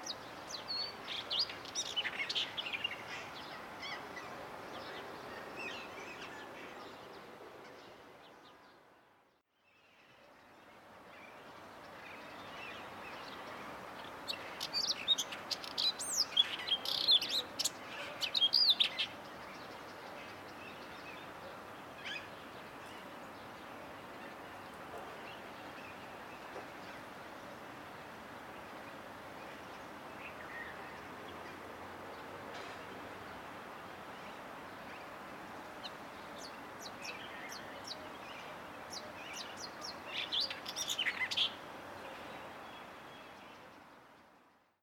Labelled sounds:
Upcher's Warbler (Hippolais languida)
- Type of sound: song